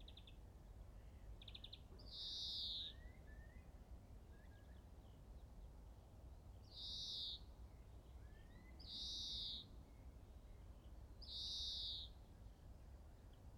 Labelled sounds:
European Greenfinch (Chloris chloris)